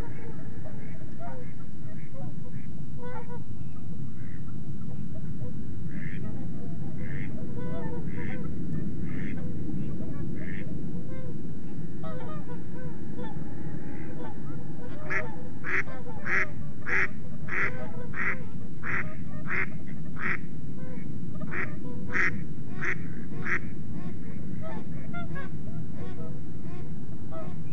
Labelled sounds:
Mallard (Anas platyrhynchos)
- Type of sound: call